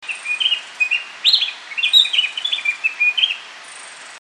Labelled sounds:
Grey-breasted Wood Wren (Henicorhina leucophrys)
- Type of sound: song
- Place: Savegre Mountain Lodge, Savegre Valley, San José, Costa Rica
- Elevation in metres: 2300
- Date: 2006-07-08 10:00